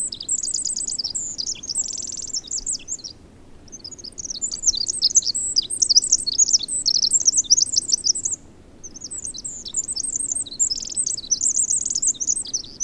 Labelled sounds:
Pacific Wren (Troglodytes pacificus)
- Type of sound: song